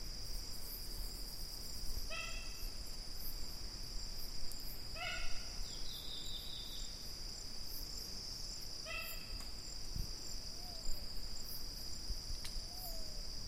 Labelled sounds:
Morotai White-eye (Zosterops dehaani)
- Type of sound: song